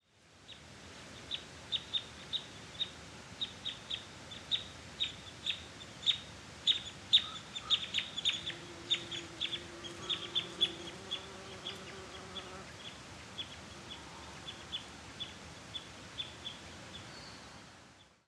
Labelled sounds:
Parrot Crossbill (Loxia pytyopsittacus)
- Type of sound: flight call
- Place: Kåddis, Umeå, Västerbottens län, Sweden
- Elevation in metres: 60
- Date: 2023-07-14 08:00
- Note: SNR 23dB (ISO/ITU). Call type N21